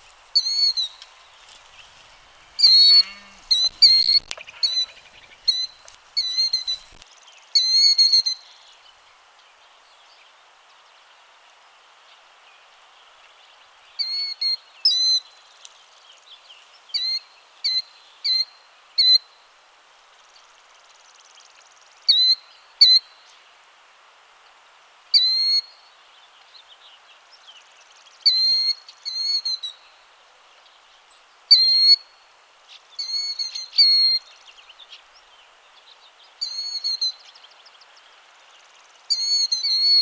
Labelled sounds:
Killdeer (Charadrius vociferus)
- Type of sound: call